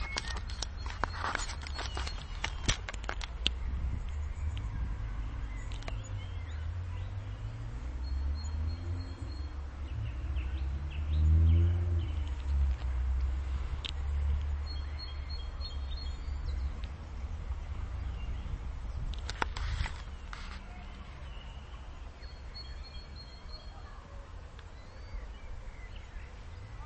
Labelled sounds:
Great Tit (Parus major)
- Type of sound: song
- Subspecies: major
- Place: Gmina Kęty (near Kęty), Powiat oświęcimski, Małopolskie, Poland
- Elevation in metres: 280
- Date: 2021-05-26 19:10